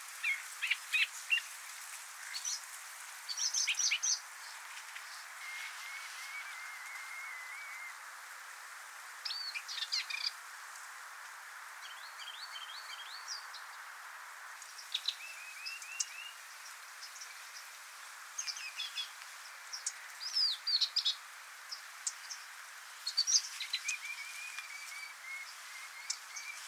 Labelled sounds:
Moustached Warbler (Acrocephalus melanopogon)
- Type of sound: song